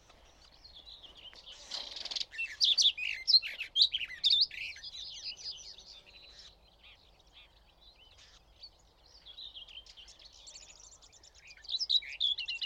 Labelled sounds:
Barred Warbler (Curruca nisoria)
- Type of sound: song